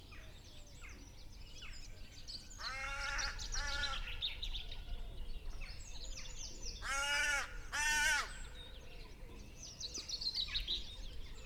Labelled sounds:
Carrion Crow (Corvus corone)
- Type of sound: call, flight call
- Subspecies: corone
- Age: adult
- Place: Ryedale District, (near Helperthorpe), North Yorkshire, England, United Kingdom
- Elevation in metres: 80
- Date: 2010-02-23 07:34
- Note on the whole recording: Crow call ... DPA 4060s to Zoom H5 ... not filtered ... background noise ... lav mics clipped to twigs ... taken from extended recording